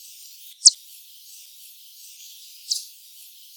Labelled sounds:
Zitting Cisticola (Cisticola juncidis)
- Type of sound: alarm call
- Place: Vic-la-Gardiole, Hérault, Occitanie, France
- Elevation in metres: 0
- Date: 2017-04-22 08:00